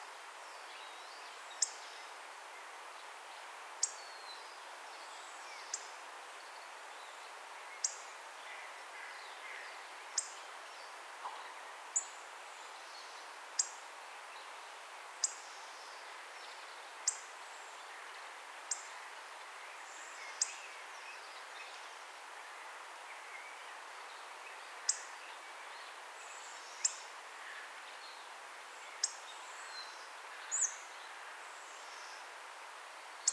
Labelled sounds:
Hawfinch (Coccothraustes coccothraustes)
- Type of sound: call
- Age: adult
- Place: Gemeinde Schlins (near Schlins), Feldkirch, Vorarlberg, Austria
- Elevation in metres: 600
- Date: 2021-02-06 14:45